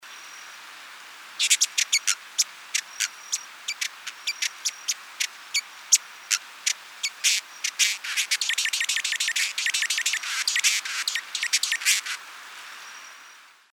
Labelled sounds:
Hyacinth Visorbearer (Augastes scutatus)
- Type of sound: Song
- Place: Parque Nacional da Serra do Cipó, Minas Gerais State, Brazil
- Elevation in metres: 1300
- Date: 2002-10-29 07:51
- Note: Rocky cerrado above the Hotel Chapeu do Sol. Male on bushy vegetation along a dry stream